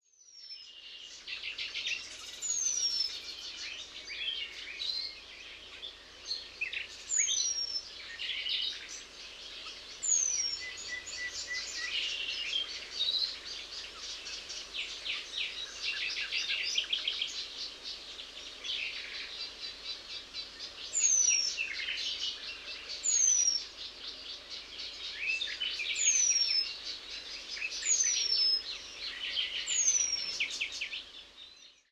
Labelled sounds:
Eurasian Penduline Tit (Remiz pendulinus)
- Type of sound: call
- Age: adult
- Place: Vega de Toledo (near Toledo), Toledo, Castile-La Mancha, Spain
- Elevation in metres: 460
- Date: 2023-05-17 09:30
- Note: Couple of birds perched next to the nest, that they are building